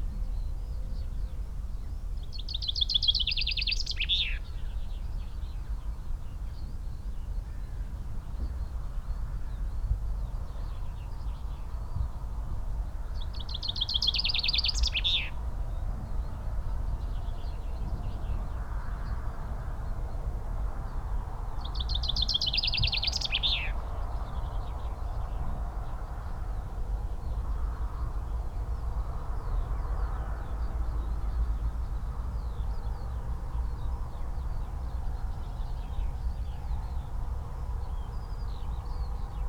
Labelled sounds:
Common Chaffinch (Fringilla coelebs)